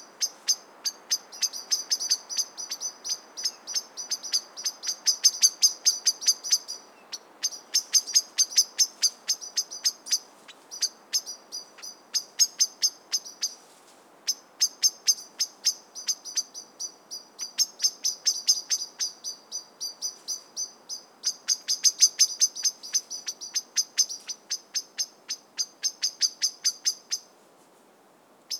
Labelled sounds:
Common Blackbird (Turdus merula)